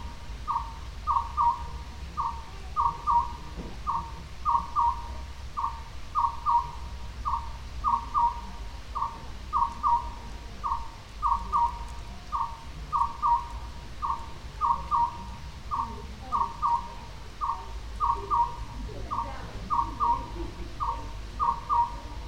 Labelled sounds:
Oriental Scops Owl (Otus sunia)
- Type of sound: song